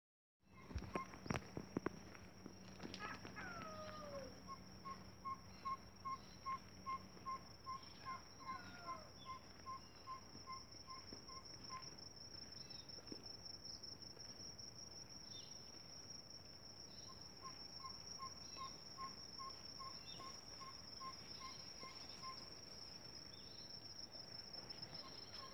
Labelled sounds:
Ferruginous Pygmy Owl (Glaucidium brasilianum)
- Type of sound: song
- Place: V/Campucana Mocoa, Putumayo, Colombia
- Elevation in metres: 1100
- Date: 2016-05-18 17:30